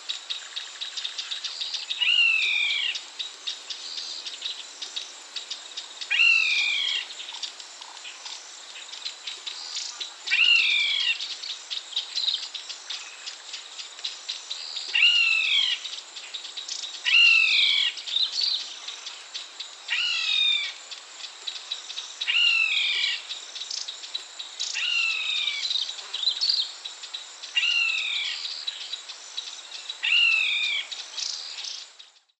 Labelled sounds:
Black-headed Oriole (Oriolus larvatus)
- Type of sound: call